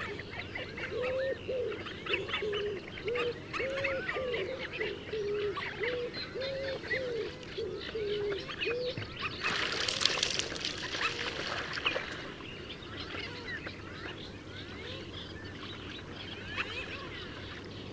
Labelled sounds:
Common Pochard (Aythya ferina)
- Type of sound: call